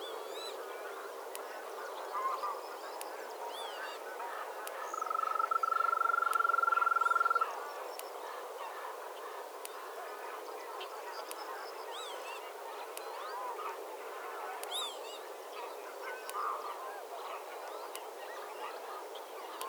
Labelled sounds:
Green Toad (Bufotes viridis)
- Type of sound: advertisement call